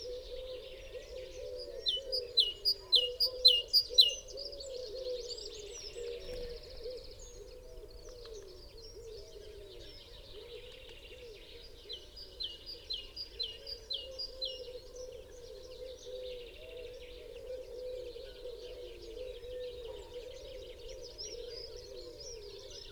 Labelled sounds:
Great Tit (Parus major)
- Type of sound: call
- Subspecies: newtoni
- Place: Great Britain (near Helperthorpe), North Yorkshire, England, United Kingdom
- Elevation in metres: 80
- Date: 2019-03-23 05:59
- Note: Great tit call ... song ... not filtered ... lavalier mics clipped to hedgerow ... background noise ... taken from extended recording